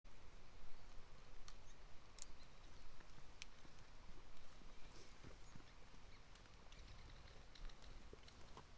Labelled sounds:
Bar-bellied Woodpecker (Veniliornis nigriceps)
- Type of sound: call
- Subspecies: nigriceps
- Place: Bosque Siberia, Santa Cruz, Bolivia
- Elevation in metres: 2600
- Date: 2016-09-10 08:30
- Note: Interactive calls between two birds (didn't look at them closely through bins so not sure if they were a pair) low down in forest on same tree trunk